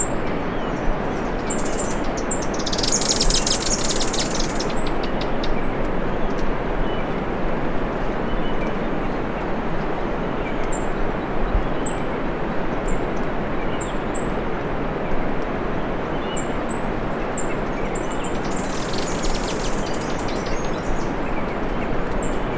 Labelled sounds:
Superciliaried Hemispingus (Thlypopsis superciliaris)
- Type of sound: song